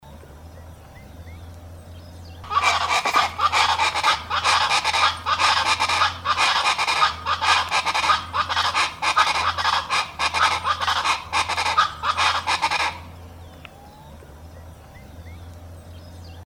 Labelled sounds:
Colombian Chachalaca (Ortalis columbiana)
- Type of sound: song
- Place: Finca Getzemani, Colombia
- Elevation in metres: 1500
- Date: 2020-09-10 16:00